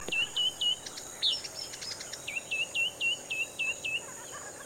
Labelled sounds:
Red-faced Cisticola (Cisticola erythrops)
- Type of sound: song
- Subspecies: erythrops
- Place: Track W of R82. Farmbush. Near Odumase Abrafo. Near Kakum NP., Ghana
- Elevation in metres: 140
- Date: 2017-11-23 17:00
- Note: Part of song. Was seen just before recording a Simple Greenbul, on which track this sound appeared as well